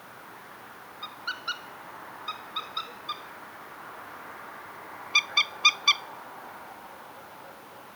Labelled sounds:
Common Moorhen (Gallinula chloropus)
- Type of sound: nocturnal flight call
- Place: Gmina Suchy Las (near Złotniki), Poznański, wielkopolskie, Poland
- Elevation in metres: 110
- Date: 2020-04-20 03:30